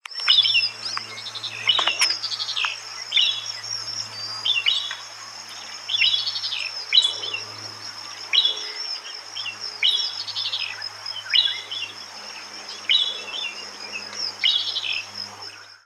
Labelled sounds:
Miombo Wren-Warbler (Calamonastes undosus)
- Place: Vikonje B, Dodoma Urban, Dodoma Region, Tanzania
- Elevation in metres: 1100
- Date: 2024-02-17 18:14